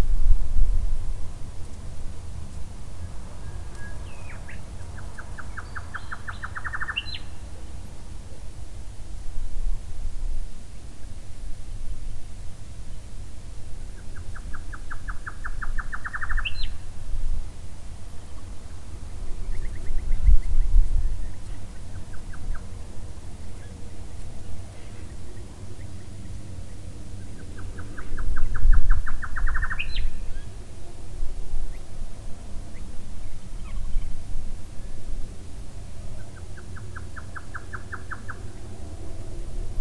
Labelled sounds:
Grey Shrikethrush (Colluricincla harmonica)
- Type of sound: song